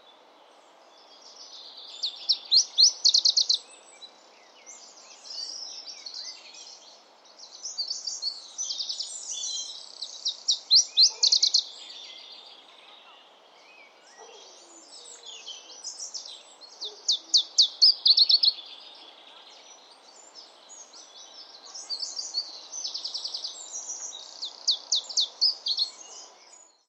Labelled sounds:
Iberian Chiffchaff (Phylloscopus ibericus)
- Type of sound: song